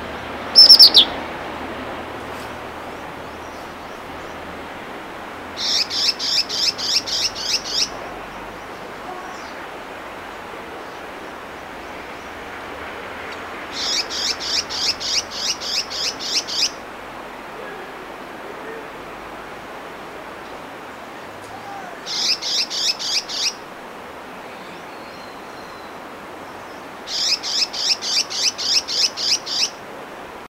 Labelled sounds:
Whiskered Yuhina (Yuhina flavicollis)
- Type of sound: call